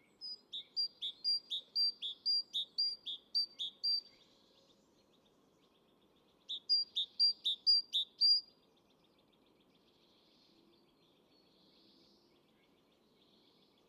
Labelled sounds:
Great Tit (Parus major)
- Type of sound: song